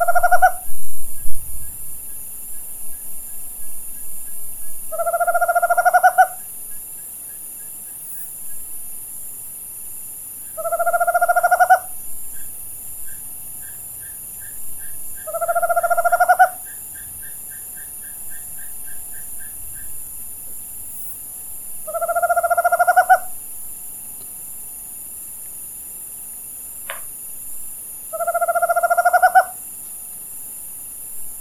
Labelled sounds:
Tropical Screech Owl (Megascops choliba)
- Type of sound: song